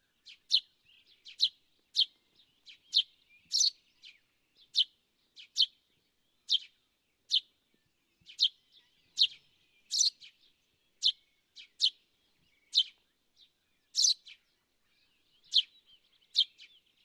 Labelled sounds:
Eurasian Tree Sparrow (Passer montanus)
- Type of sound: call